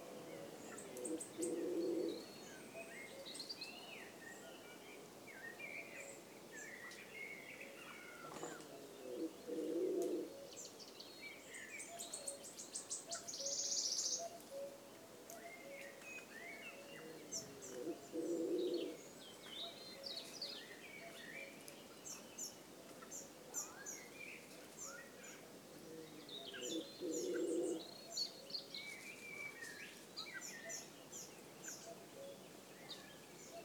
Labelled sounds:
Common Wood Pigeon (Columba palumbus)
- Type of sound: song